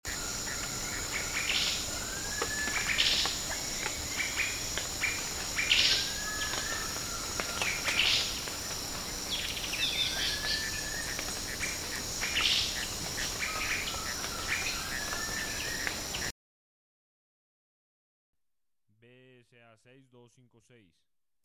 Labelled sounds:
Cinereous Antshrike (Thamnomanes caesius)
- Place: PNN Chiribiquete, cunaré- Amú, Colombia
- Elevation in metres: 350
- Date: 2001-01-02